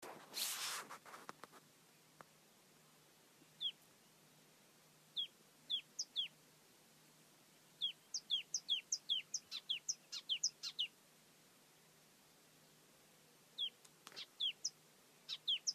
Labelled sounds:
Marsh Warbler (Acrocephalus palustris)
- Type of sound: song
- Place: Kvismaren, Örebro Närke, Sweden
- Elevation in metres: 30
- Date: 2013-07-14 04:30